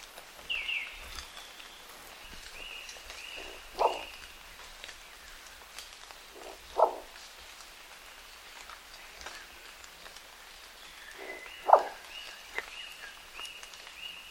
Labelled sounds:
Cinnabar Boobook (Ninox ios)
- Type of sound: song